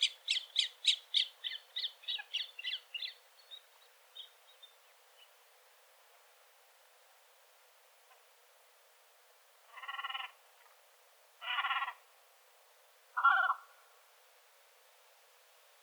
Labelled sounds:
Great Crested Grebe (Podiceps cristatus)